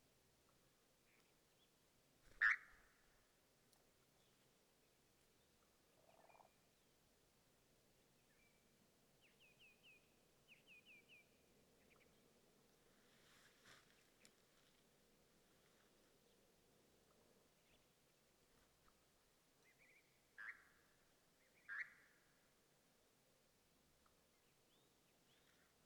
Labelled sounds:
European Nightjar (Caprimulgus europaeus)